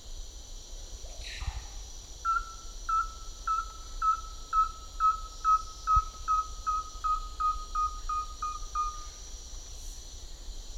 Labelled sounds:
Rusty-belted Tapaculo (Liosceles thoracicus)
- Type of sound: song